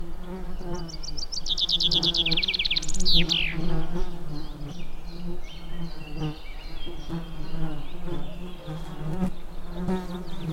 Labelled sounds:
Common Chaffinch (Fringilla coelebs)
- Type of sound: song
- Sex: male
- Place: Stolowe Mts. National Park, Kłodzko County, Lower Silesian Voivodeship, Poland
- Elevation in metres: 750
- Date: 2018-06-07 19:30